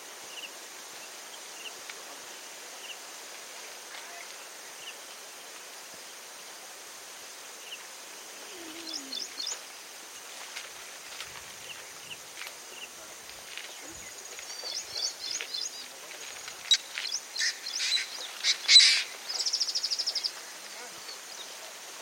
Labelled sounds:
Painted Francolin (Francolinus pictus)
- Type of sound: song